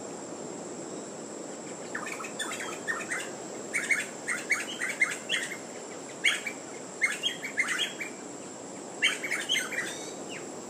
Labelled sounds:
Polynesian Wattled Honeyeater (Foulehaio carunculatus)
- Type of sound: begging call, call, song
- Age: juvenile
- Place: Ofu, Manu'a, United States
- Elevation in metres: 10
- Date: 2016-03-14 06:30
- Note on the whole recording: This was one bird in the foreground singing throughout the whole recording with multiple other birds chiming in in the background and a juvenile bird begging with an incessant 'cheep' throughout as well. This is a fairly typical example of the Wattled Honeyeater's conversational chorus that is omnipresent in the jungle on Ofu at any time of day